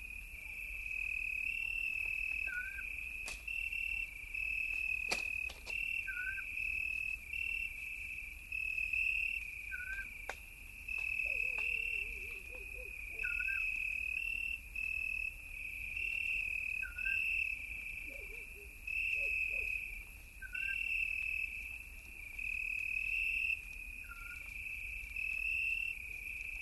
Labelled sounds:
Eurasian Scops Owl (Otus scops)
- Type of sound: song